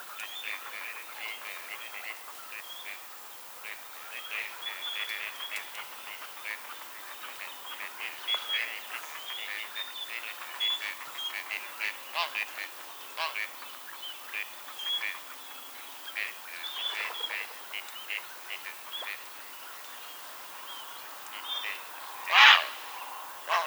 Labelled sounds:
Gadwall (Mareca strepera)
- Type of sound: call